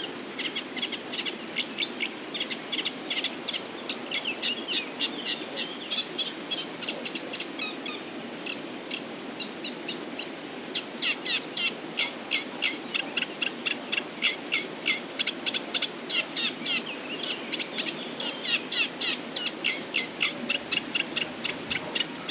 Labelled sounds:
Eurasian Reed Warbler (Acrocephalus scirpaceus)
- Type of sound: song